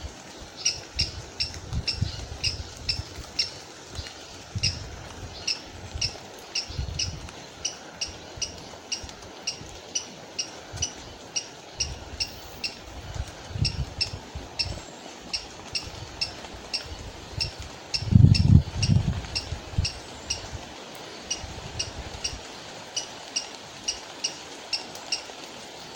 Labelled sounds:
Scale-crested Pygmy Tyrant (Lophotriccus pileatus)
- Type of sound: song